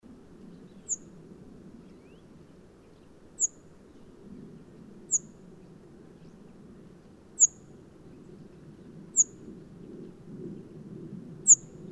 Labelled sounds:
Cirl Bunting (Emberiza cirlus)
- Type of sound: call
- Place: Sant Mateu de Bages, El Bages, Catalunya, Spain
- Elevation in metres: 550
- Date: 2018-11-04 10:00